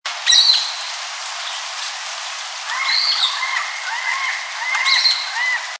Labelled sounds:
Cuban Parakeet (Psittacara euops)
- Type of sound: call
- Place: Finca La Belen, Camaguey, Cuba
- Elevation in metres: 120
- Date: 2011-04-07 09:30